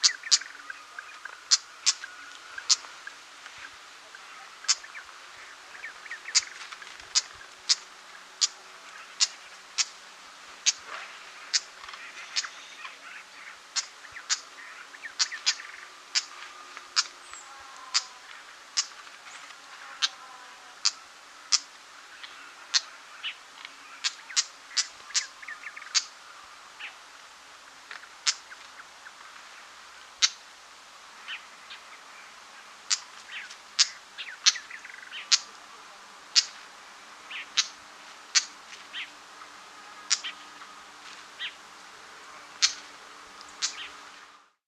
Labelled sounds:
Wren-like Rushbird (Phleocryptes melanops)
- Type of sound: call